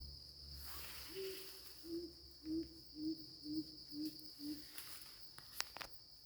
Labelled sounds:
Black-hooded Coucal (Centropus steerii)
- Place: Sablayan Penal Colony, Mindoro, Philippines
- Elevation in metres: 440
- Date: 2023-10-01 07:26